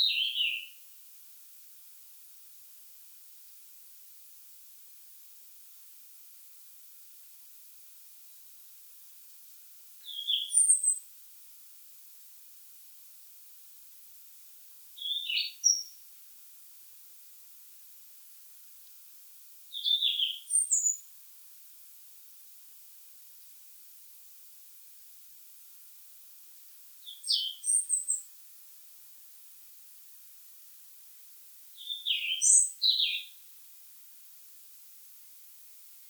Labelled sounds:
European Robin (Erithacus rubecula)
- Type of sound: song